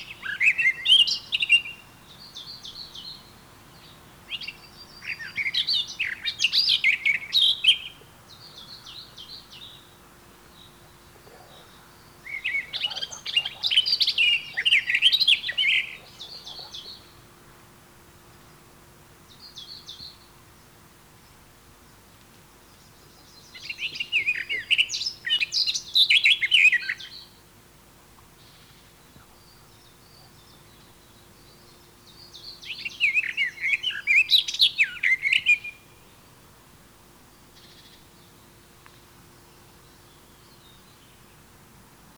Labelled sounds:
Garden Warbler (Sylvia borin)
- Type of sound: song